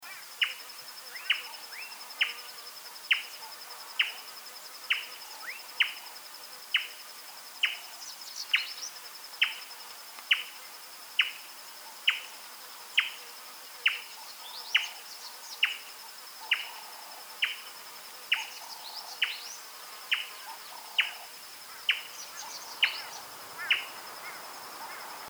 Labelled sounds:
Grey Wren-Warbler (Calamonastes simplex)
- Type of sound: call
- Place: Road past Engikaret, Monduli, Arusha Region, Tanzania
- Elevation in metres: 1400
- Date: 2017-11-13 08:31